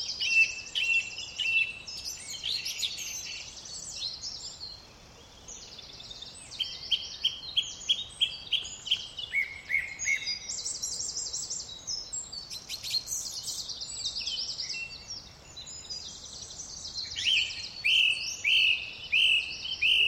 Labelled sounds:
Song Thrush (Turdus philomelos)
- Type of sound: song